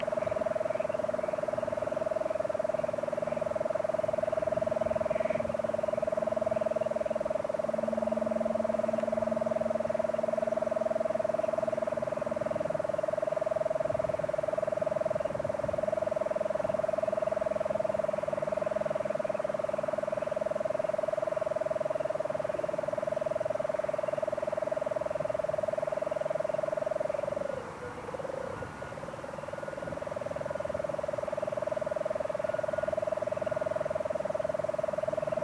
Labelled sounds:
Lesser Nighthawk (Chordeiles acutipennis)
- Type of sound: call
- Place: San Gabriel River, Duarte, Los Angeles County, California, United States
- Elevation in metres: 200
- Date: 2014-04-18 20:29
- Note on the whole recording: Lesser nighthawk trilling from the ground in an area of alluvial scrub adjacent to the San Gabriel River wash. The bird was about 20 meters from me. A barn owl called about 5 seconds into the recording. Equipment: Olympus LS-10S with a Sennheiser MKE-400 short shotgun microphone. Modifications to the file: none